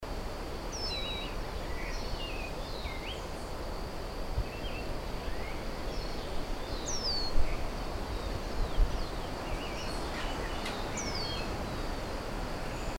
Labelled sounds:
Scarlet-thighed Dacnis (Dacnis venusta)
- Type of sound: call
- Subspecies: venusta
- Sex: male
- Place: Boquete, Boquete, Chiriqui, Panama
- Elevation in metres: 1100
- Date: 2014-06-07 16:30
- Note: Pair foraging. The thin two-tone whistle, from male